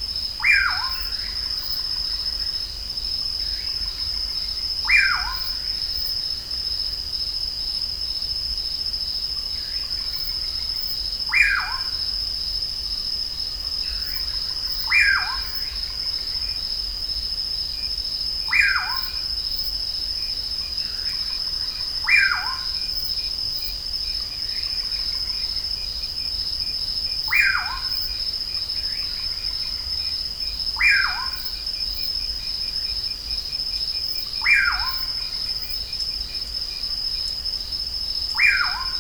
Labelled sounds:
Pauraque (Nyctidromus albicollis)
- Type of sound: song